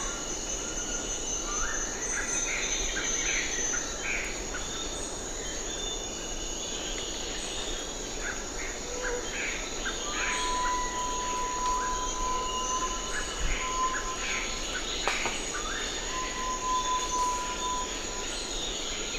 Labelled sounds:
White-throated Tinamou (Tinamus guttatus)
- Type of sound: song